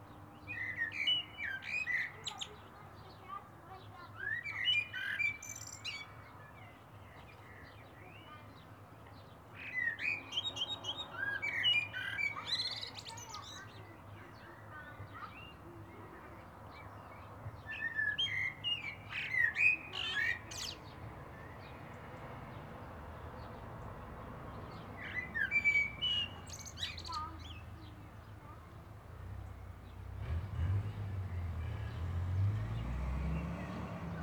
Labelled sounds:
Common Blackbird (Turdus merula)
- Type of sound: song